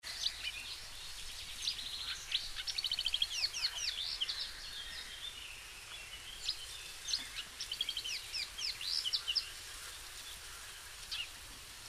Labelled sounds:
Marsh Warbler (Acrocephalus palustris)
- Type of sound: song
- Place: Werkendam, Land van Altena, Noord-Brabant, Netherlands
- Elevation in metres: 0
- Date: 2018-05-21 08:30
- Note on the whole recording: is this the song of icterine warbler (Hippolais icterina) or perhaps melodius warbler, (Hippolais polyglotta)? kind regards Twan